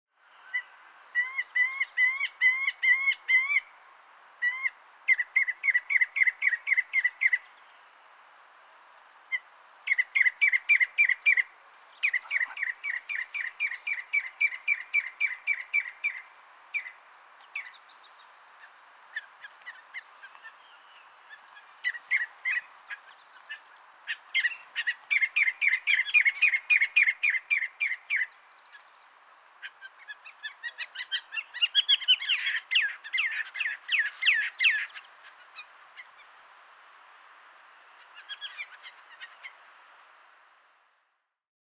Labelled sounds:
Tibetan Babax (Pterorhinus koslowi)
- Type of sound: call, song
- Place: Kanda Shan valley, Nangqian, Qinghai, China
- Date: 2019-07-13 17:00